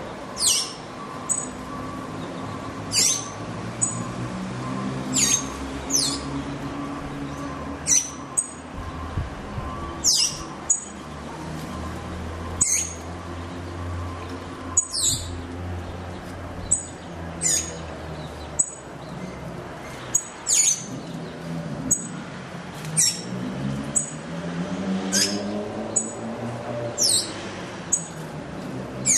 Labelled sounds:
Blue-grey Tanager (Thraupis episcopus)